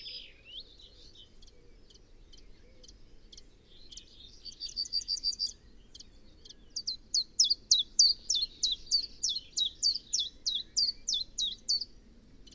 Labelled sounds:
Common Chiffchaff (Phylloscopus collybita)
- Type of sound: call